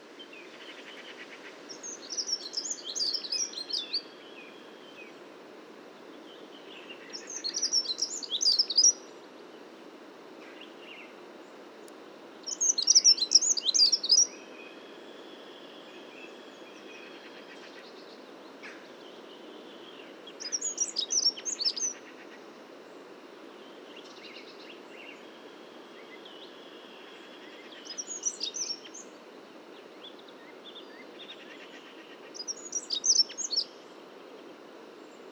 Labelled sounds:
Dunnock (Prunella modularis)
- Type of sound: song
- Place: Baggböle, Umeå, Västerbottens län, Sweden
- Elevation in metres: 10
- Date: 2018-05-08 07:00